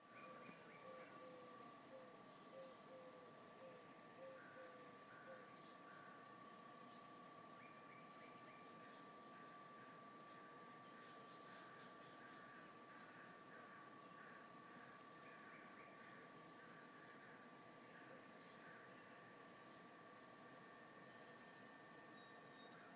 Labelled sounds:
Yellow-breasted Chat (Icteria virens)
- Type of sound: song
- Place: Washington (near Everson), Whatcom County, Washington, United States
- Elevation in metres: 30
- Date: 2017-05-28 06:00
- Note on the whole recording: Audio is very poor. Bird sang for about an hour, from 5:45-6:45. Bizarre sequence of at least five different sounds, including whistling, chipping, car alarm (always in 3s), and tongue clicking. On this clip, bird is most clearly heard at 8s, 15s, 24s, 33s, 43s, and 48s. Note ECDO, AMCR, and AMBU in background